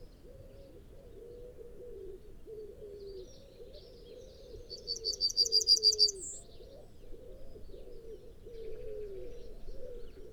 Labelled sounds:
Yellowhammer (Emberiza citrinella)
- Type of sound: song